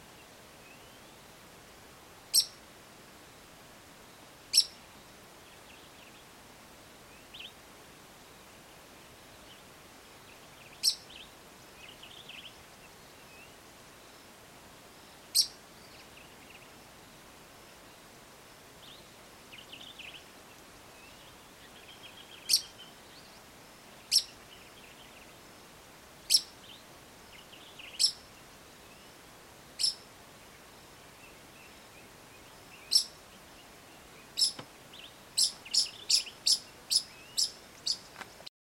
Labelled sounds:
Pied Kingfisher (Ceryle rudis)